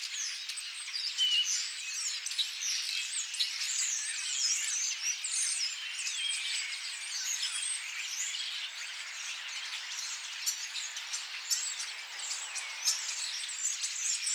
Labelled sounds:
Common Starling (Sturnus vulgaris)